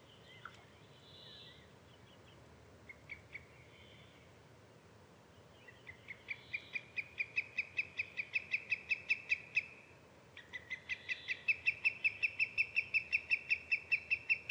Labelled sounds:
Common Greenshank (Tringa nebularia)
- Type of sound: song